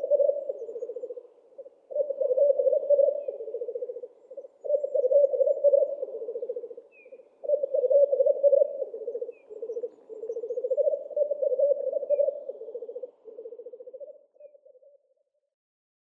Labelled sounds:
Black Grouse (Lyrurus tetrix)
- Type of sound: display lekking